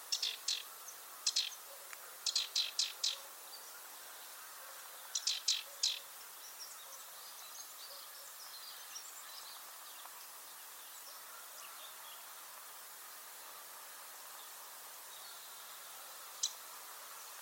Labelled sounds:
Sardinian Warbler (Curruca melanocephala)
- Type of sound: call
- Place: Briteiros (Santo Estêvão), Guimarães, Braga, Portugal
- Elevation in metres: 130
- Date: 2022-03-05 15:55